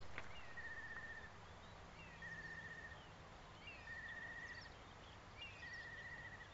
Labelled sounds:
Black Kite (Milvus migrans)
- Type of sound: call
- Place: Zvenigovsky District, Mari El Republic, Russian Federation
- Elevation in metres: 80
- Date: 2013-08-24 10:00